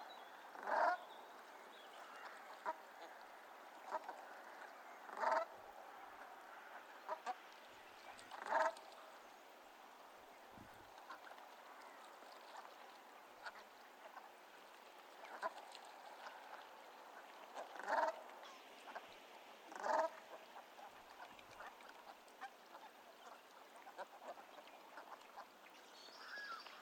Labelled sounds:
Brant Goose (Branta bernicla)
- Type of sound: call